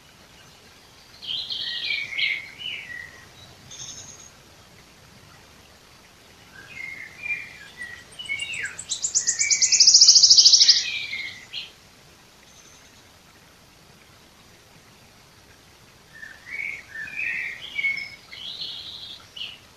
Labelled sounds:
Wood Warbler (Phylloscopus sibilatrix)
- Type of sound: song